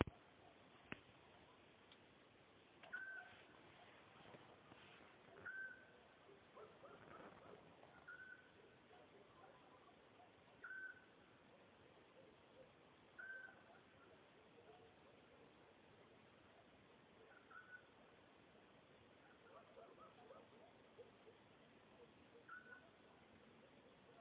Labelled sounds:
Eurasian Scops Owl (Otus scops)
- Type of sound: call
- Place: Albeștii Pământeni, Comuna Albeștii de Argeș, Județul Argeș, Romania
- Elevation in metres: 694
- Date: 2019-04-22 02:30